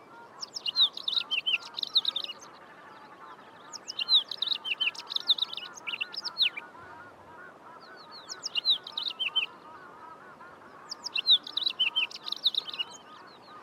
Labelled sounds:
White-throated Canary (Crithagra albogularis)
- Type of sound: dawn song